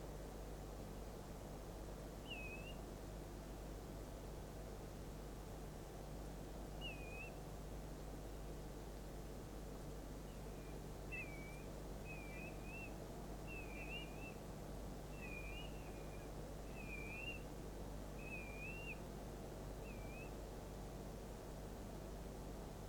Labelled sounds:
Grey Plover (Pluvialis squatarola)
- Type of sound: nocturnal flight call
- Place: Moeskroen, Henegouwen, Waals Gewest, Belgium
- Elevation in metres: 40
- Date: 2020-11-20 01:30